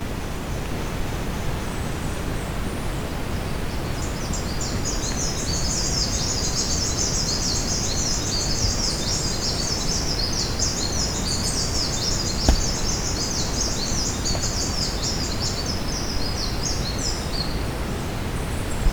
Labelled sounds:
Collared Whitestart (Myioborus torquatus)
- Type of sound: song
- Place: Respinga and LQ trail, Panama
- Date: 2009-08-17
- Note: track T2256